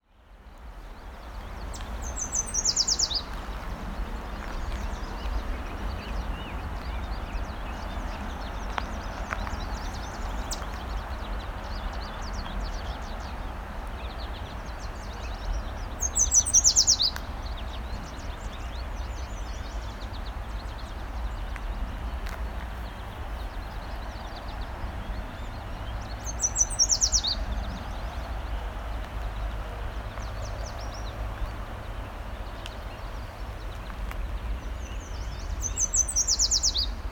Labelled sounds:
American Yellow Warbler (Setophaga aestiva)
- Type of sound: song
- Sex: male
- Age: adult
- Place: Old St Vrain Rd, Boulder Cty, CO, United States
- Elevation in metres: 1700
- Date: 2021-05-14 8:52
- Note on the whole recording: natural vocalization from singing male near the top of a cotton wood